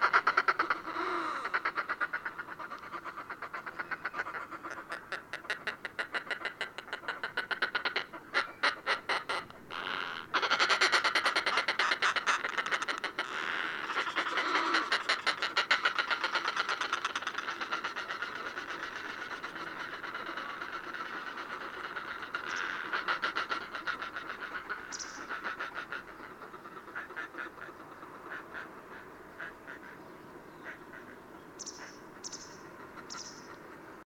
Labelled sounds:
Northern Fulmar (Fulmarus glacialis)
- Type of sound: Call